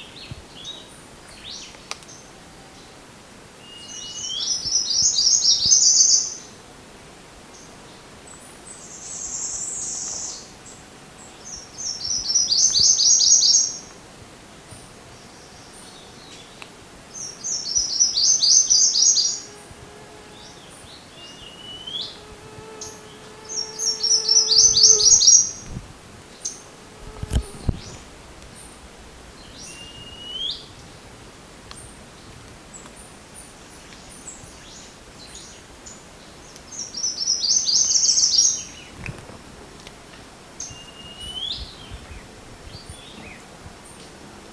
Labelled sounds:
Loja Tyrannulet (Zimmerius flavidifrons)
- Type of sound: call